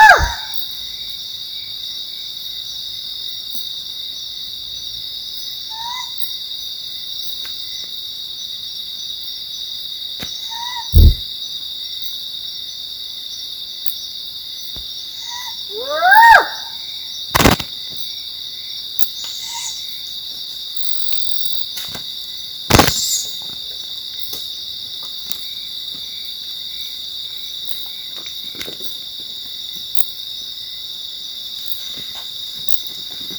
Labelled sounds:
Black-banded Owl (Strix huhula)
- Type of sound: call